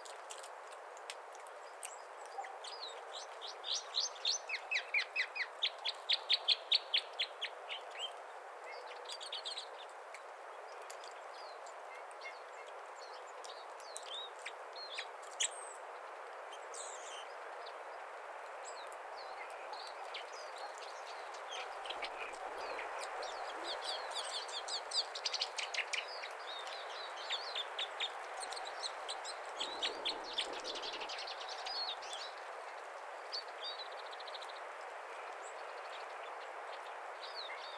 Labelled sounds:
Two-barred Crossbill (Loxia leucoptera)
- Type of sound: song